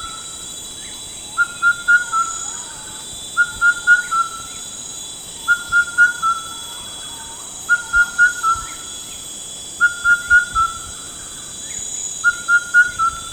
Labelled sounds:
Indian Cuckoo (Cuculus micropterus)
- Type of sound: song